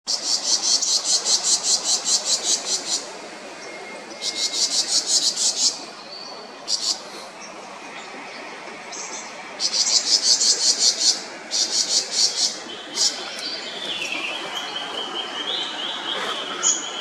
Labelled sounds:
Atherton Scrubwren (Sericornis keri)
- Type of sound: call
- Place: Mount Lewis, Mareeba Shire, Queensland, Australia
- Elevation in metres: 1200
- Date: 2023-10-28 10:40
- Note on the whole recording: Just past the clearing on the dam track